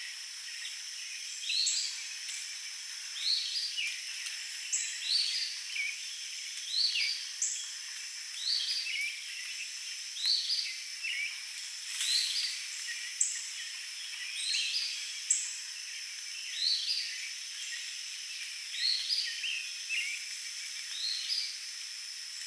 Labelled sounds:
Eastern Phoebe (Sayornis phoebe)
- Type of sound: call
- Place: Hendrix Habitat - Fairview, Williamson County, Tennessee, United States
- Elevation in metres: 260
- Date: 2020-07-01 07:30